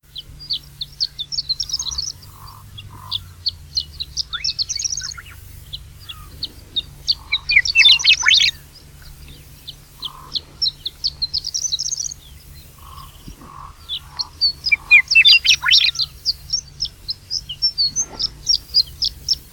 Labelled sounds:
Horned Lark (Eremophila alpestris)
- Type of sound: song
- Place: Hanning Flat Campground entrance, Lake Isabella, CA, United States
- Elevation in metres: 803
- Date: 1996-04-28 06:15